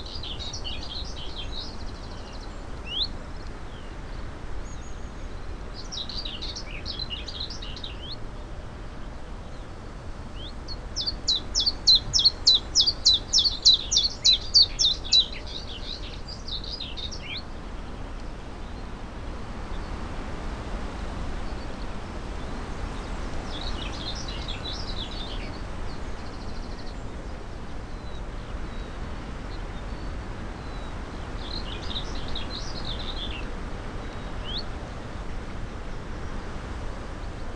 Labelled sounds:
Common Chiffchaff (Phylloscopus collybita)